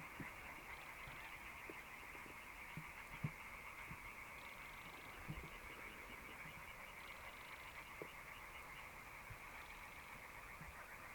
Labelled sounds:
Baillon's Crake (Zapornia pusilla)
- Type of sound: song